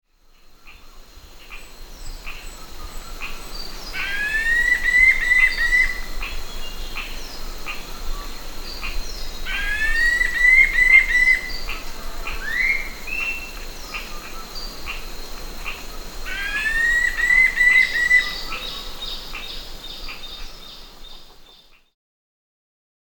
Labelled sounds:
Red-tailed Laughingthrush (Trochalopteron milnei)
- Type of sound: song
- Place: Lo Xo pass, Vietnam
- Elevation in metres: 1600